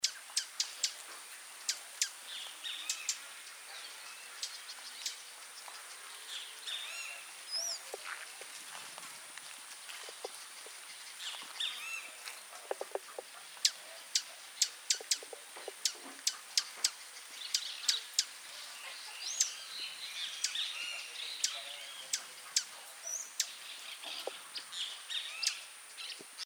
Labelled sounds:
Swallow-tailed Hummingbird (Eupetomena macroura)
- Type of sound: call
- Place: Estancia El Cutal, Beni Dept, Bolivia
- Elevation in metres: 150
- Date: 2013-09-06 14:00
- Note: Natural foraging calls from a male-plumaged bird in unidentified tree with small greenish flowers in yard of ranch house compound